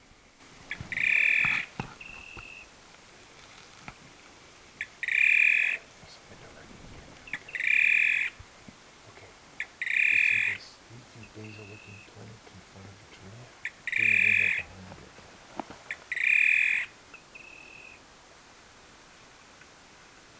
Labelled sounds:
Chachapoya Antpitta (Grallaria gravesi)
- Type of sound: song
- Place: Abra Barro Negro, Amazonas, Peru
- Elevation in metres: 3400
- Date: 2018-08-15 14:30